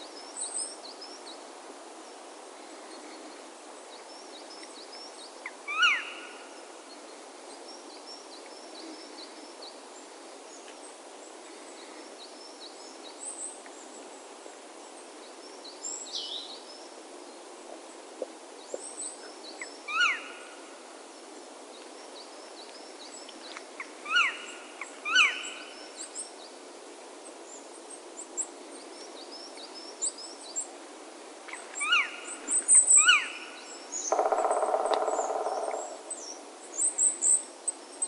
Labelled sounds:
Black Woodpecker (Dryocopus martius)
- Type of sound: call